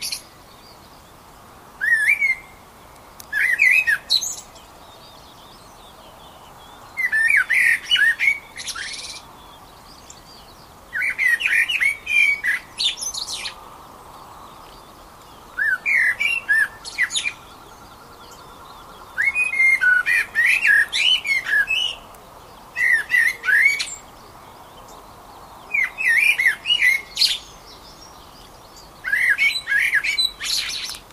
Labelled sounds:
Common Blackbird (Turdus merula)
- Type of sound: song